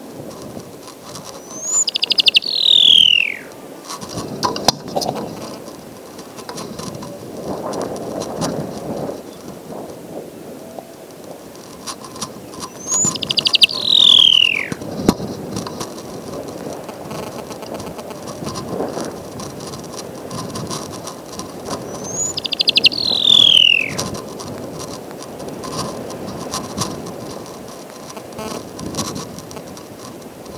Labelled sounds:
African Rock Pipit (Anthus crenatus)
- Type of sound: song
- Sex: male
- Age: adult
- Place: Volunteershoek pass, Barkley east, Eastern Cape, South Africa
- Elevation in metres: 1900
- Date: 2013-11-13 09:00